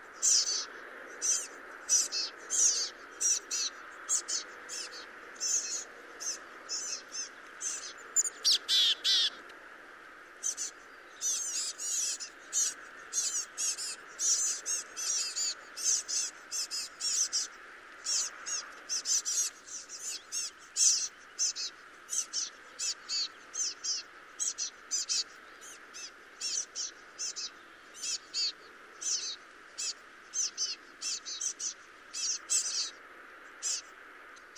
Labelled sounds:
Grey-headed Chickadee (Poecile cinctus)
- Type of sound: call